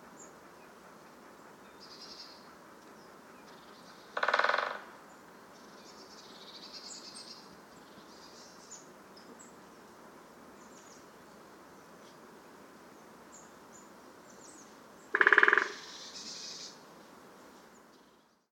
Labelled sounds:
Great Spotted Woodpecker (Dendrocopos major)
- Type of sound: drumming